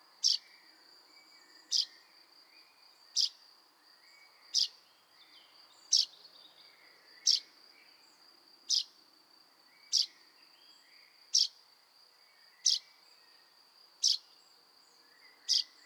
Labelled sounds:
Common Chaffinch (Fringilla coelebs)
- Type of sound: begging call
- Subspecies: coelebs
- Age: juvenile
- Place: Paslières, Puy-de-Dôme, Auvergne-Rhône-Alpes, France
- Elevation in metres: 400
- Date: 2019-05-31 18:30
- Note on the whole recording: Fledgling begging from a hedgerow. Distance: <1m Equipment: Tascam DR-100mkIII + Sennheiser ME-66/K6 + Rycote Windjammer Edits: -6dB high-pass filter at 1400Hz